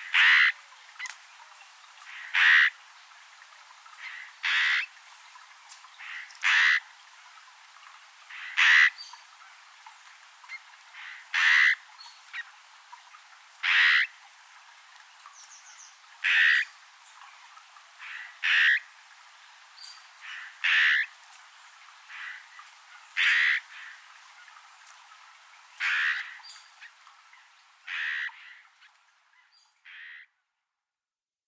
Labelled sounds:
Spot-breasted Antvireo (Dysithamnus stictothorax)
- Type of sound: call